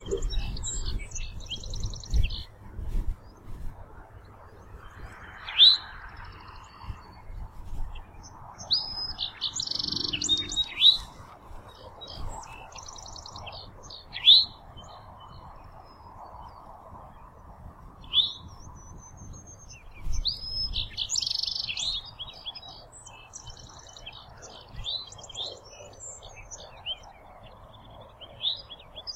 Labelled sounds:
Eastern Towhee (Pipilo erythrophthalmus)
- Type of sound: call
- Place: Dorset Park (& vacinity), South Burlington, VT, United States
- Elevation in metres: 94
- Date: 2012-05-06 12:00